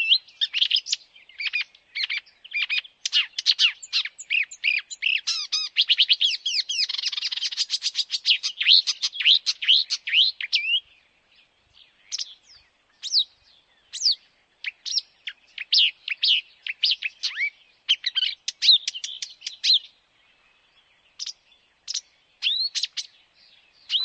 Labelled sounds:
Marsh Warbler (Acrocephalus palustris)